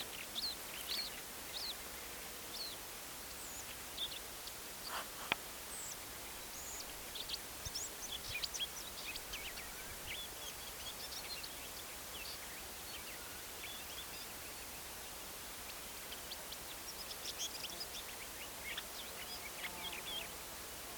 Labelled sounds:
Red-tailed Shrike (Lanius phoenicuroides)
- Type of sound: song